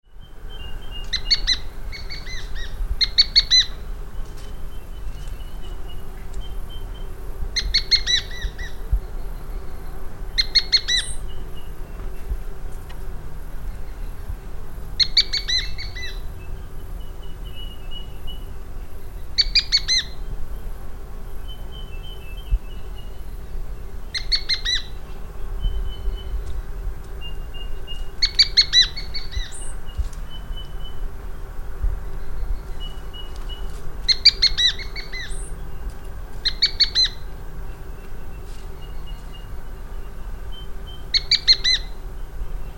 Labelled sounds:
Rusty-headed Spinetail (Synallaxis fuscorufa)
- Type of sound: song
- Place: San Lorenzo, Sierra Nevada de Santa Marta, Colombia
- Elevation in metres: 2600
- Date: 2010-01-21 7:55